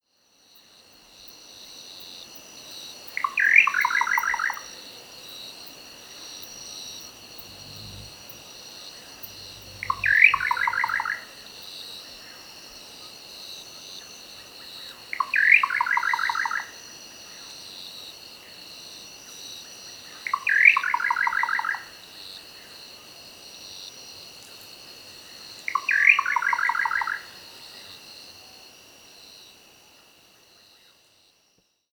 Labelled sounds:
Little Nightjar (Setopagis parvula)
- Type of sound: song
- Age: adult
- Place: Candelaria, Misiones, Candelaria, Misiones, Argentina
- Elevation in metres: 150
- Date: 2020-10-31 23:00
- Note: Vocalizando desde un poste de alambrado rural en cercanías a un mogote de selva. Área de transición del sur de Misiones. Estancia Santa Cecilia